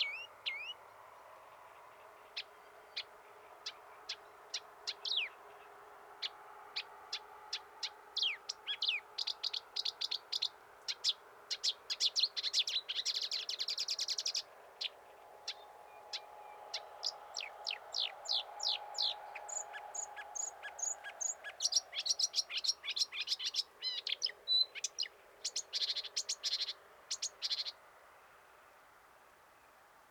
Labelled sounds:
Marsh Warbler (Acrocephalus palustris)
- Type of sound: song